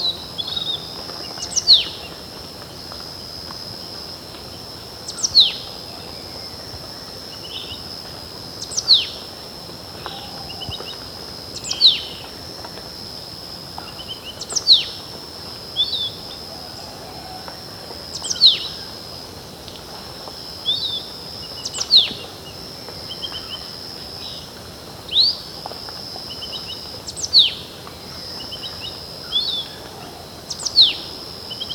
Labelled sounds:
White-lored Euphonia (Euphonia chrysopasta)
- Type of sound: song